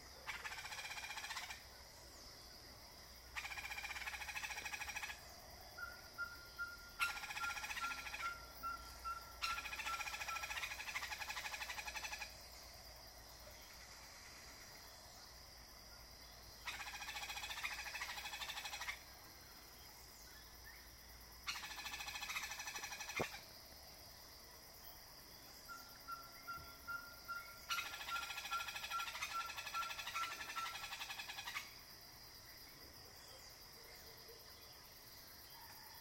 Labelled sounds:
Hoffmann's Woodpecker (Melanerpes hoffmannii)
- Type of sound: call